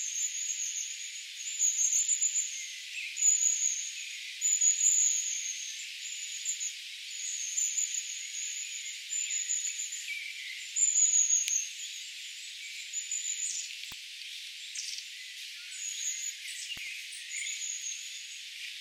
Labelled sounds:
Long-tailed Tit (Aegithalos caudatus)
- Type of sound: call